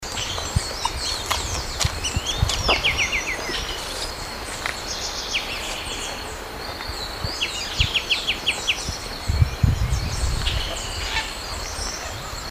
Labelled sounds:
White-winged Becard (Pachyramphus polychopterus)
- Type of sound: song
- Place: Taquaril - Petrópolis - RJ, Brazil
- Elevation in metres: 1000
- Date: 2007-10-28 07:30